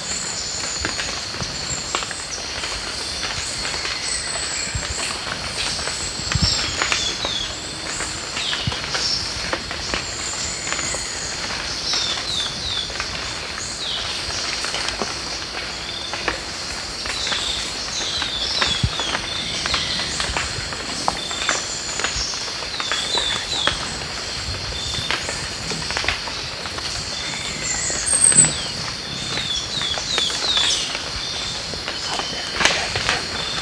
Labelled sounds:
Plain-winged Antwren (Myrmotherula behni)